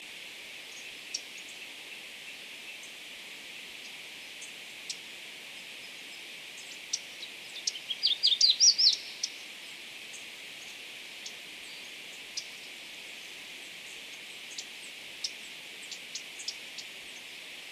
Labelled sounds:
Black-crested Warbler (Myiothlypis nigrocristata)
- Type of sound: song
- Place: Llanganuco lake area, Ancash, Peru
- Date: 2008-07-25 06:30
- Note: ID certainty 100%. (Archiv. tape 532 side A track 22 seq. A)